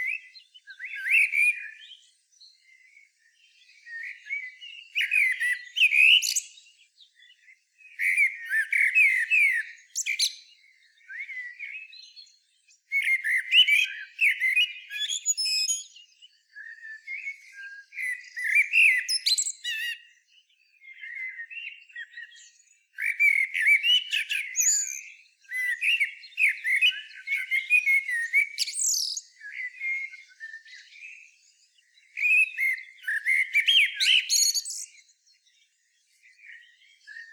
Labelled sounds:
Common Blackbird (Turdus merula)
- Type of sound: song